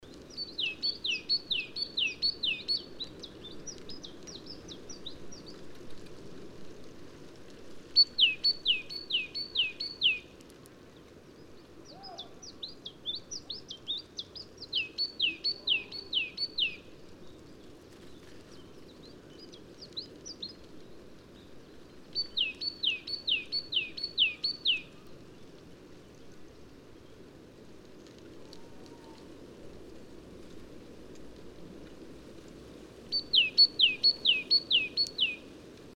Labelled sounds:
Great Tit (Parus major)
- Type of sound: song
- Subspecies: bokharensis
- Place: Kocsu, Kazakhstan
- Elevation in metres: 228
- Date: 2011-04-08 12:35